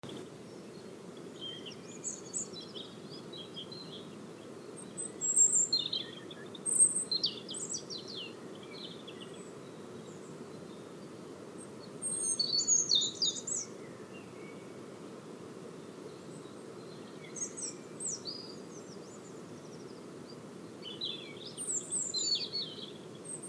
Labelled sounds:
European Robin (Erithacus rubecula)
- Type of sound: call, song
- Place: augsburg-siebentischwald-ehem. behringer hof, Germany
- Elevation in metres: 500
- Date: 2017-03-28 17:30